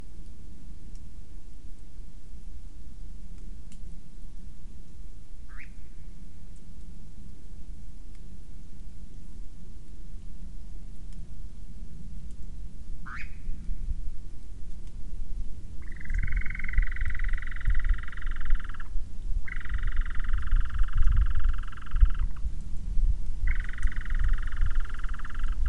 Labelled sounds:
European Nightjar (Caprimulgus europaeus)
- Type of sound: call, flight call
- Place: Bishops Wood, near Chipnall, Shropshire/Staffordshire, England, United Kingdom
- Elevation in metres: 140
- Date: 2022-06-16 22:00